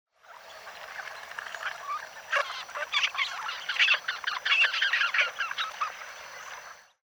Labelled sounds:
Green-winged Teal (Anas carolinensis)
- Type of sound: call
- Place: Viera Wetlands, Florida, United States
- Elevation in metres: 10
- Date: 2013-12-01 07:37